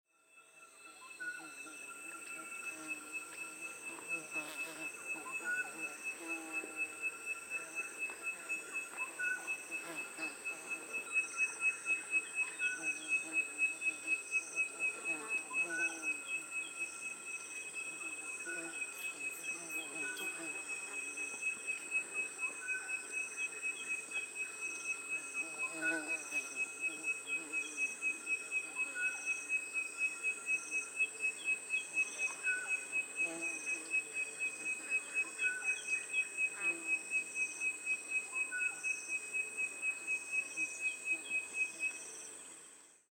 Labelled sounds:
Olive-green Camaroptera (Camaroptera chloronota)
- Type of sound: song
- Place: Atewa Range, Ghana
- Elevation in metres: 800
- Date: 2017-11-12 09:26